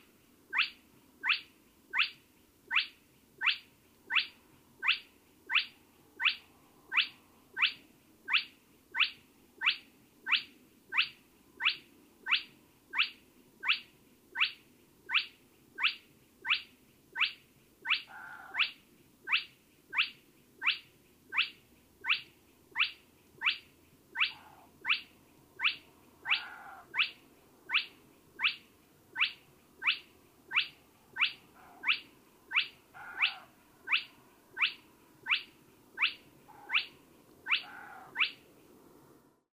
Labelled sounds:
Spotted Crake (Porzana porzana)
- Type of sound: song